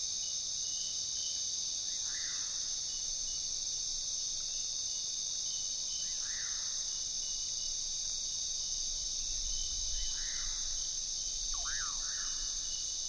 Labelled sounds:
Pauraque (Nyctidromus albicollis)